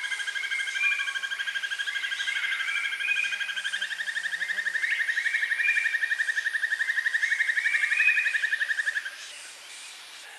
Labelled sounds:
White-necked Puffbird (Notharchus hyperrhynchus)